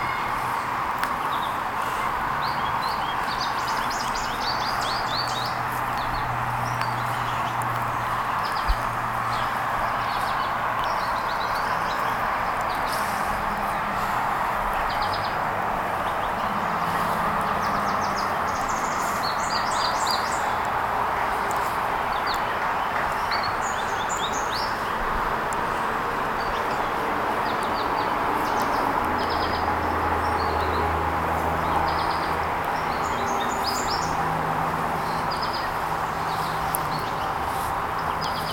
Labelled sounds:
American Goldfinch (Spinus tristis)